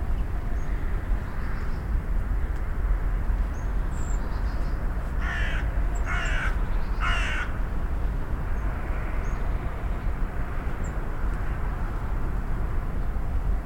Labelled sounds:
Common Firecrest (Regulus ignicapilla)
- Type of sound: call